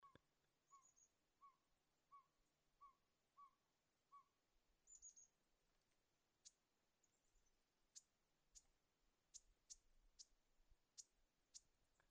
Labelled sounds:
Mountain Pygmy Owl (Glaucidium gnoma)
- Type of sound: call
- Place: Hunter Canyon, Cochise County, Arizona, United States
- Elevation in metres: 1900
- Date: 2017-02-01 09:00